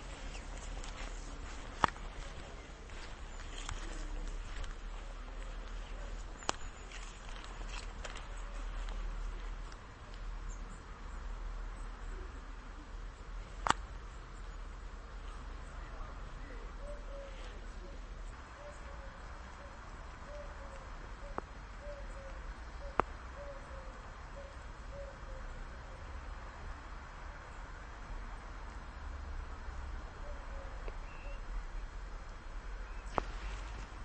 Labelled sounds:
Long-tailed Tit (Aegithalos caudatus)
- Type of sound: call